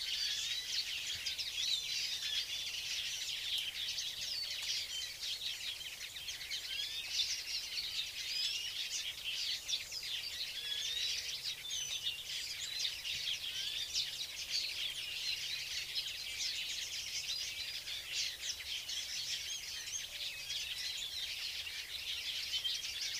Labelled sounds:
Common Linnet (Linaria cannabina)